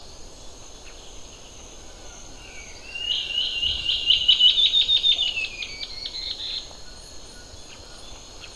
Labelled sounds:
Rufous-throated Antbird (Gymnopithys rufigula)